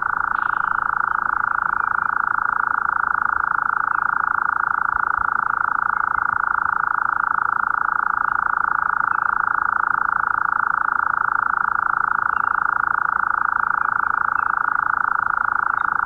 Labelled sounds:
Rufous-cheeked Nightjar (Caprimulgus rufigena)
- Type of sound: song